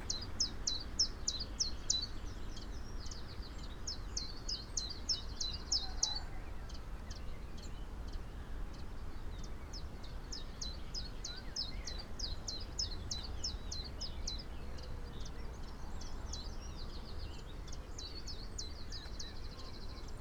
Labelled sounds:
Common Chiffchaff (Phylloscopus collybita)